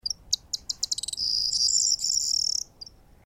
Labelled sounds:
Corn Bunting (Emberiza calandra)
- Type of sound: song
- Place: Timoneda d'Alfés, Lleida, Catalonia, Spain
- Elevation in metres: 200
- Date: 2009-03-22 9:30